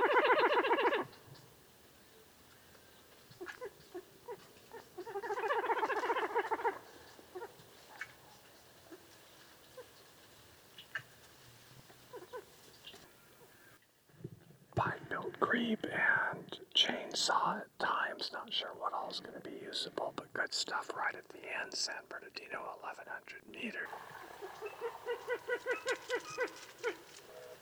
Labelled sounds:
Pied-billed Grebe (Podilymbus podiceps)